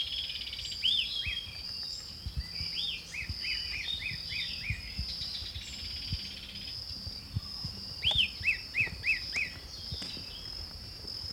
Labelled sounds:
Trilling Gnatwren (Ramphocaenus melanurus)
- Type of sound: song
- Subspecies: sanctaemarthae
- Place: Magdalena: San Lorenzo ridge, Sierra Nevada de Santa Marta, Colombia
- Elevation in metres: 1400
- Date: 2007-02-24 07:05